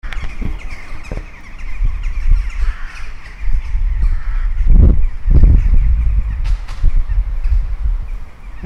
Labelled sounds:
Western Jackdaw (Coloeus monedula)
- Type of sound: call
- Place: Groningen, Groningen, Groningen, Netherlands
- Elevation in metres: 0
- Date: 2015-11-06 17:30